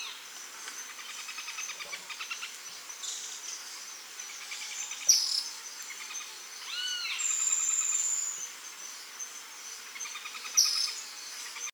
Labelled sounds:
Common Tody-Flycatcher (Todirostrum cinereum)
- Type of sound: song